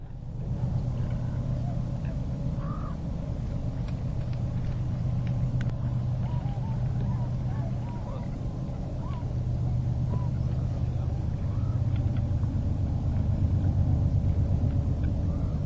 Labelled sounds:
Tundra Swan (Cygnus columbianus)
- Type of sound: call
- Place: Kipp's Lake, Blackfeet Res, Glacier County, Montana, United States
- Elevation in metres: 1300
- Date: 2015-10-24 08:28